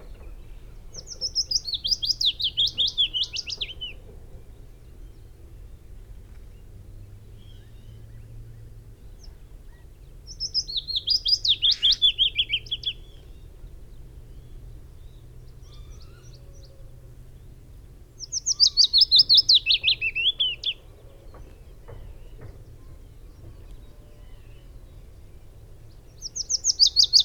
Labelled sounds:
Willow Warbler (Phylloscopus trochilus)
- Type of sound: song